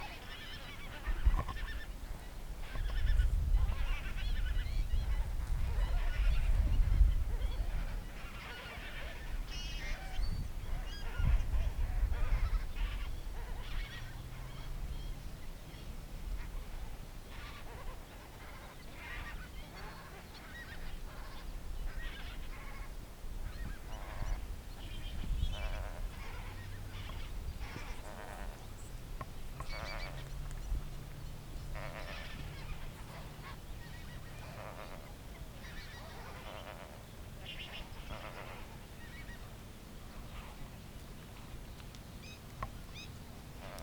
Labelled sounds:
Lesser Flamingo (Phoeniconaias minor)
- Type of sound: call
- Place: Alsohilah, Ahad Al Masarihah, Jazan, Saudi Arabia
- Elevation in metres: 0
- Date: 2021-05-12 08:30